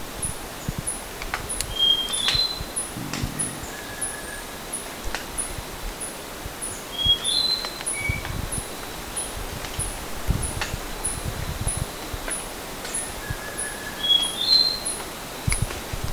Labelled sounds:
Slaty-backed Nightingale-Thrush (Catharus fuscater)
- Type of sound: song
- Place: Bosque Shollet, Villa Rica-Oxapampa Road, Pasco, Peru
- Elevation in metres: 2400
- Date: 2012-06-21 09:00